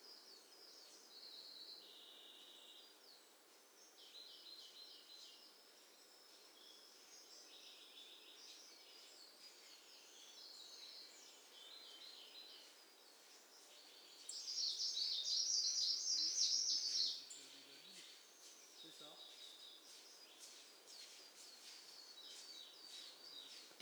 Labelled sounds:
Two-barred Warbler (Phylloscopus plumbeitarsus)
- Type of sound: song